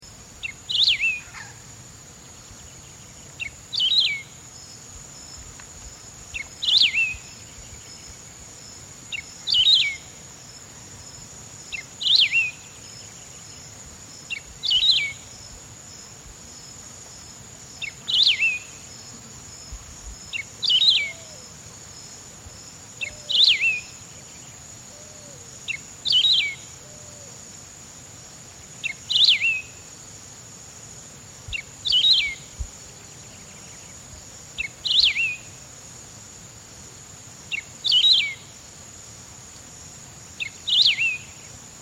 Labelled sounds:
Wedge-tailed Grass Finch (Emberizoides herbicola)
- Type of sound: song
- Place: Flor d'Oro, Noel Kempff Mercado NP, Santa Cruz, Bolivia
- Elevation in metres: 200
- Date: 2001-10-09 7:02